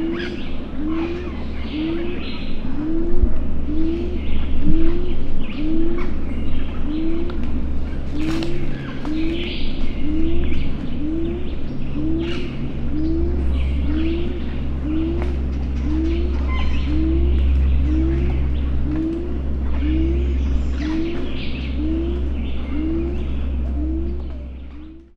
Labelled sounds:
White-fronted Quail-Dove (Geotrygon leucometopia)
- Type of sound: call